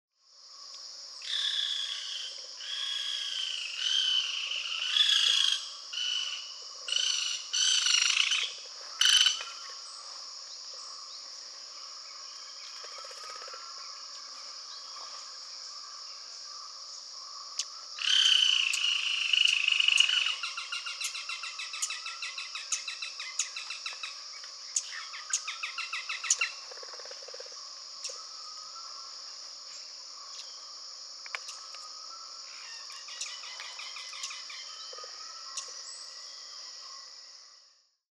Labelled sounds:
Common Flameback (Dinopium javanense)
- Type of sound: call
- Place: Periyar Tiger Reserve--Thekkady, Idukki County, Kerala, India
- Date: 2017-04-13 9:00